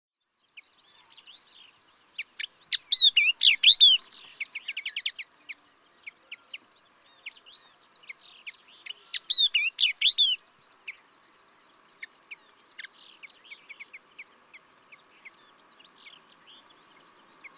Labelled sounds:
Yellow-eyed Babbler (Chrysomma sinense)